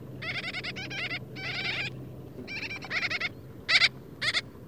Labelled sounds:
Gull-billed Tern (Gelochelidon nilotica)
- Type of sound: flight call
- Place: Saline di Margherita di Savoia, Puglia, Italy
- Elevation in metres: 0
- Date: 2013-04-26 10:00